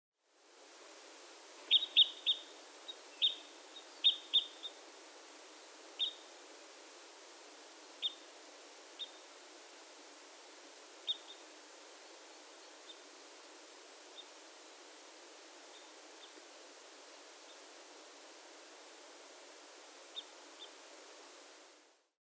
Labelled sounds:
Parrot Crossbill (Loxia pytyopsittacus)
- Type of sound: flight call
- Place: Sjöbo, Östervåla area, Uppland, Sweden
- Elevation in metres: 60
- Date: 2013-03-23 11:45
- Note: A single bird